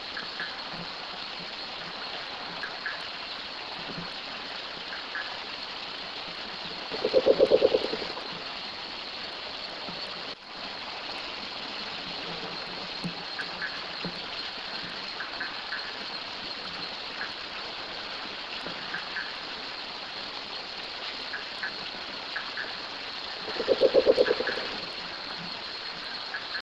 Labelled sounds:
Tawny-browed Owl (Pulsatrix koeniswaldiana)
- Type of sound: song